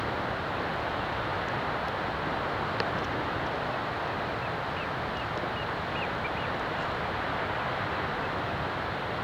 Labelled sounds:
Eurasian Oystercatcher (Haematopus ostralegus)
- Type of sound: nocturnal flight call
- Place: Cost ar Reun, Ouessant, Finistère, Bretagne, France
- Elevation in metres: 20
- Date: 2019-09-23 01:00